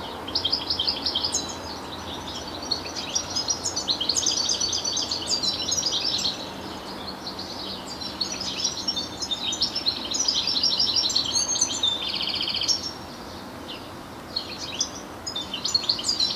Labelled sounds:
European Goldfinch (Carduelis carduelis)